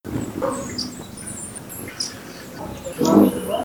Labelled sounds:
Festive Coquette (Lophornis chalybeus)
- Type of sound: call, flight call
- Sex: male
- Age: adult
- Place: Folha Seca, Ubatuba, São Paulo, Brazil
- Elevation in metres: 120
- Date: 2021-09-26 14:29